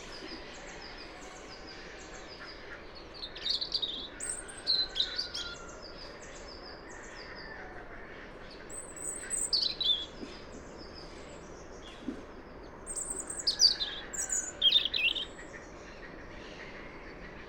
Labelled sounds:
European Robin (Erithacus rubecula)
- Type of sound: song